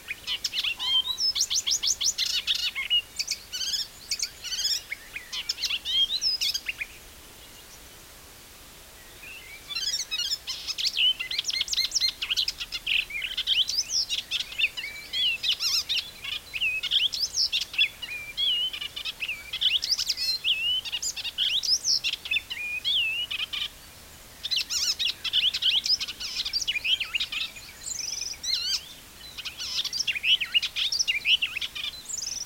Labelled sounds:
Icterine Warbler (Hippolais icterina)
- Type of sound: song